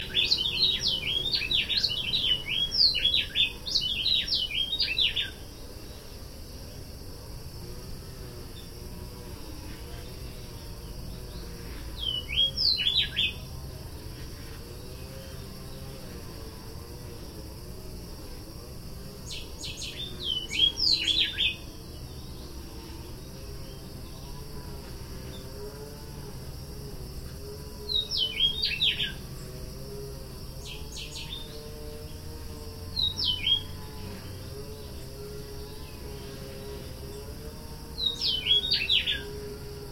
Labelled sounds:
Spot-breasted Wren (Pheugopedius maculipectus)
- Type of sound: song
- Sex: female, male
- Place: Cerro San Juan, Ixtaczoquitlan Veracruz., Mexico
- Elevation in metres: 1000
- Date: 2015-07-18 09:30
- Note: begun by duet